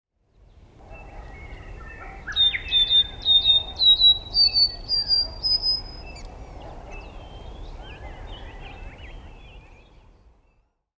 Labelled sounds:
Eastern Ground Parrot (Pezoporus wallicus)
- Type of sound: song
- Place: Lune River, Huon Valley Council, Tasmania, Australia
- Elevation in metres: 50
- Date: 2020-11-17 17:00